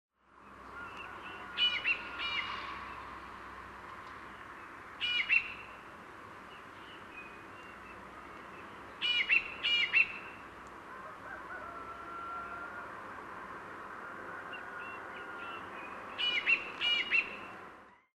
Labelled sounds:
Fork-tailed Drongo (Dicrurus adsimilis)
- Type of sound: call
- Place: Omaruru area west, Namibia
- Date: 2016-11-11 5:30